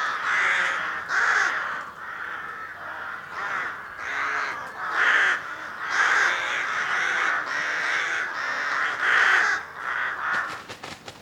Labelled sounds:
Rook (Corvus frugilegus)
- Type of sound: call